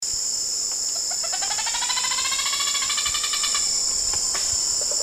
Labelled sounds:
Peruvian Recurvebill (Syndactyla ucayalae)
- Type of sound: song
- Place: Manu Wildlife Center, Peru
- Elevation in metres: 250
- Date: 2010-11-28